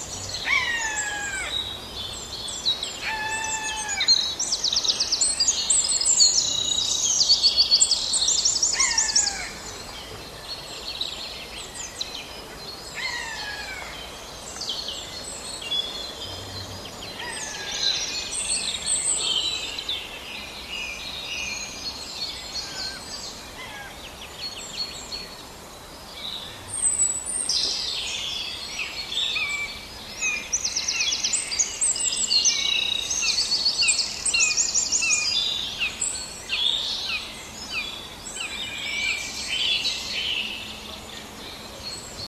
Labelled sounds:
Common Buzzard (Buteo buteo)
- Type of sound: call